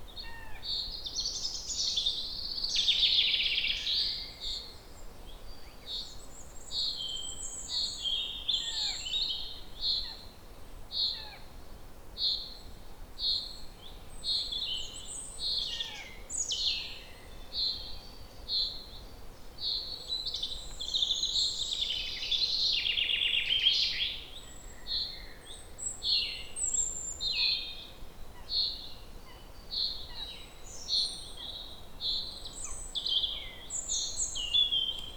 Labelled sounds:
Common Buzzard (Buteo buteo)
- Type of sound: call